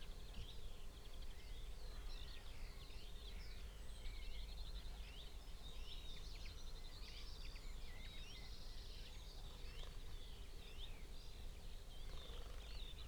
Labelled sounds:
Willow Warbler (Phylloscopus trochilus)